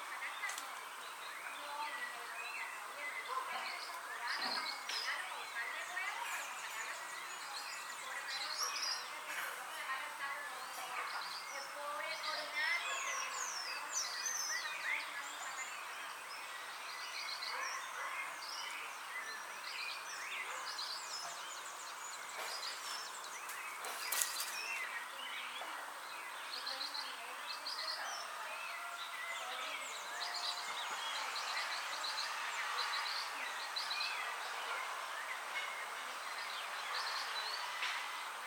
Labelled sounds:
Spectacled Parrotlet (Forpus conspicillatus)
- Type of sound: song